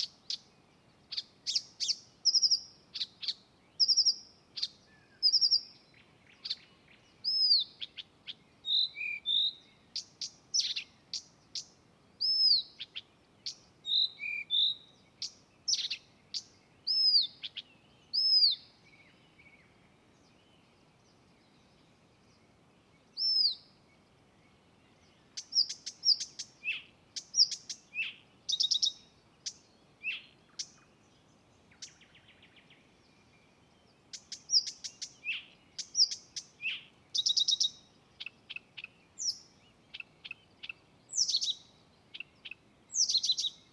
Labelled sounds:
Blyth's Reed Warbler (Acrocephalus dumetorum)
- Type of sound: song